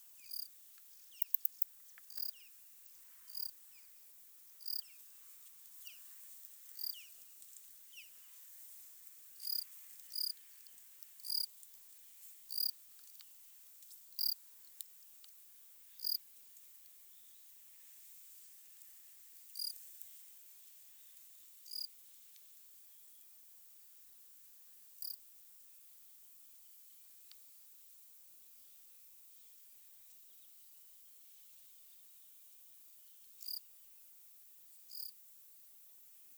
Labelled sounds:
Gryllus assimilis
- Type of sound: calling song
- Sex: male
- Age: adult
- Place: Lesser Antilles: Bonaire, Kralendijk, Kaya Finlandia, Plaza Beach Resort, Netherlands
- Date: 2022-11-20 08:13